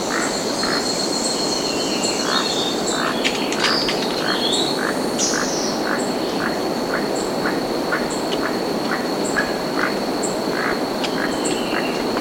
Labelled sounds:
White-throated Toucanet (Aulacorhynchus albivitta)
- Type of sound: song